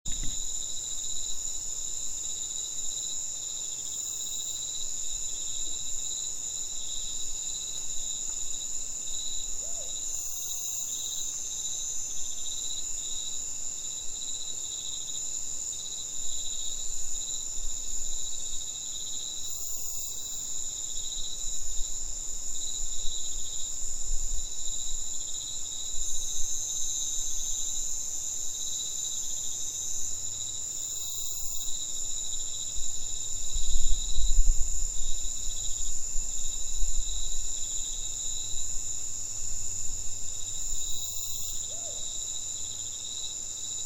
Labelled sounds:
Black-and-white Owl (Strix nigrolineata)
- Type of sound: call
- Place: The Lodge at Pico Bonito, El Pino, Atlantida, Honduras
- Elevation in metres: 120
- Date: 2014-10-15 20:00